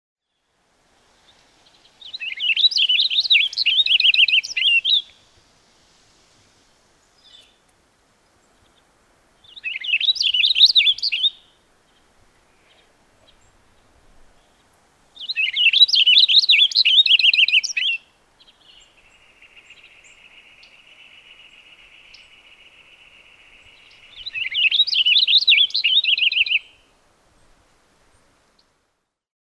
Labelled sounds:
Purple Finch (Haemorhous purpureus)
- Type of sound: song
- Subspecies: purpureus
- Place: Chase Brook Bridge, North Maine Woods, Aroostook Co., Maine, United States
- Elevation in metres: 224
- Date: 2010-05-11 9:30